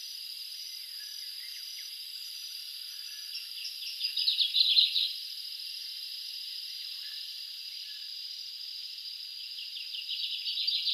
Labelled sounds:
Two-banded Warbler (Myiothlypis bivittata)